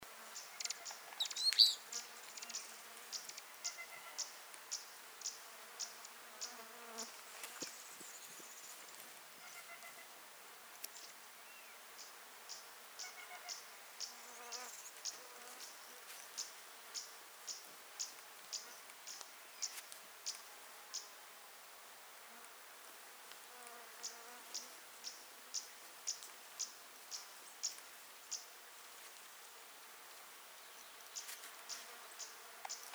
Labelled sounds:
White-winged Black Tyrant (Knipolegus aterrimus)
- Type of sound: song
- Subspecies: heterogyna
- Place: NW of San Marcos, Cajamarca, Peru
- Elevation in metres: 2600
- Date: 2013-06-13 11:00
- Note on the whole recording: Natural flight display song from a male performed from a perch about 3m up in crown of shrub in semi-arid thorn scrub. Display involved a vertical flight of about 1m up from perch, then a flagging of wings and tail, then the vocalization and bill snap just before alighting. Notice that the vocal component seems less emphatic than in subsp. anthracinus